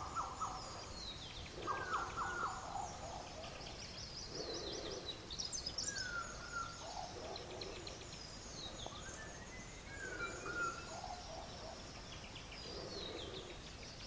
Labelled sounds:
Running Coua (Coua cursor)
- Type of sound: call
- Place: Parc Mosa, Mangily, Ifaty, Toliara II, Toliara, Madagascar
- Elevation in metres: 20
- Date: 2013-12-14 05:30
- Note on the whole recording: One bird calling well, answered by a second with a third way off